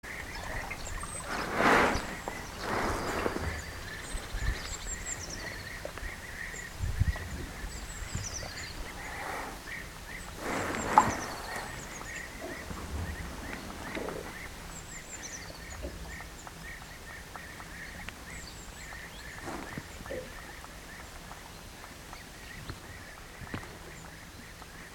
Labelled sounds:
European Bee-eater (Merops apiaster)
- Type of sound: flight call
- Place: Damchik, Kamyzyaksky District, Astrakhan Oblast, Russian Federation
- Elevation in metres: -30
- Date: 2021-09-29 07:30